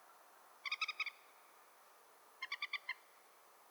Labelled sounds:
Common Moorhen (Gallinula chloropus)
- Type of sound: nocturnal flight call
- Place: Hov, Uppsala, Uppsala län, Sweden
- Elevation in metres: 30
- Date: 2020-05-03 01:16